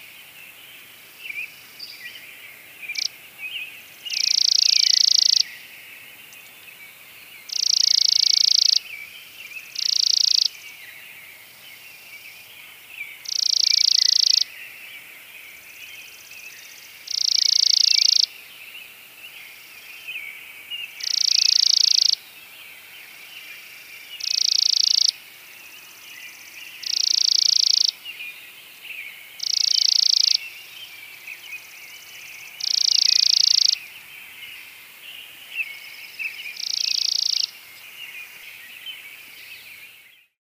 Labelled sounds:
Chipping Sparrow (Spizella passerina)
- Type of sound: song